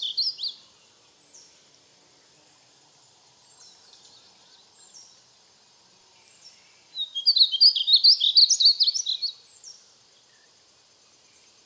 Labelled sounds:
Painted Bunting (Passerina ciris)
- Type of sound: song